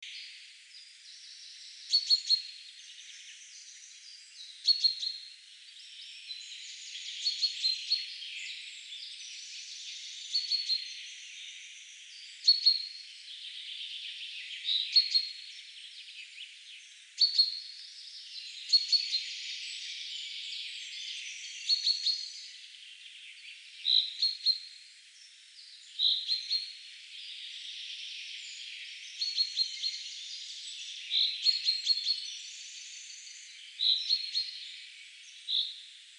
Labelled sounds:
Common Chaffinch (Fringilla coelebs)
- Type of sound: call, song
- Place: Fischach (near Augsburg), Schwaben, Bayern, Germany
- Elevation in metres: 500
- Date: 2016-06-27 08:00
- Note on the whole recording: "...& rain call" -- in mixed forest --sound was trapped .(hab.2b) ...vielen dank an 'katha u. max', die meinen recorder vorort brachten!